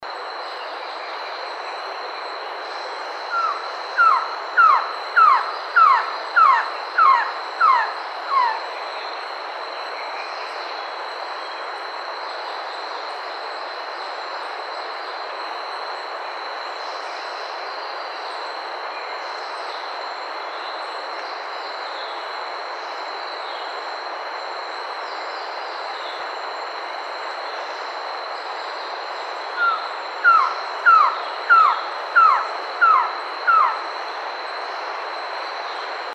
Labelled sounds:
Red-naped Trogon (Harpactes kasumba)
- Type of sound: song
- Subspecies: impavidus
- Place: Kubah National Park, nr Park HQ, Sarawak, Malaysia
- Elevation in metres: 180
- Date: 2014-02-15 14:57